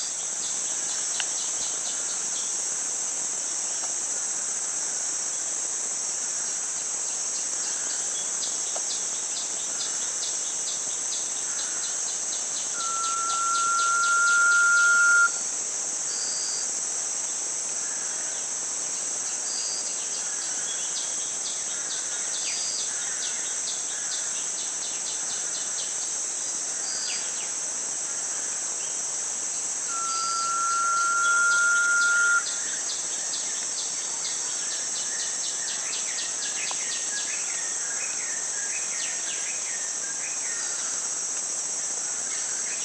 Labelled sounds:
Black-crowned Pitta (Erythropitta ussheri)
- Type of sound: song